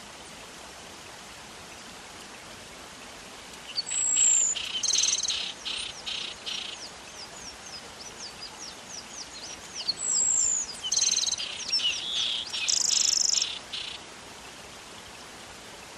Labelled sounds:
Grass Wren (Cistothorus platensis)